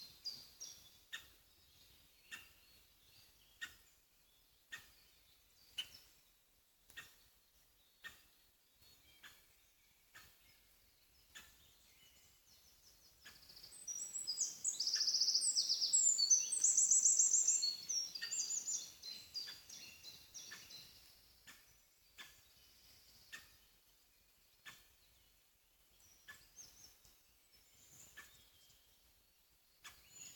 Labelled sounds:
White-backed Woodpecker (Dendrocopos leucotos)
- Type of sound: call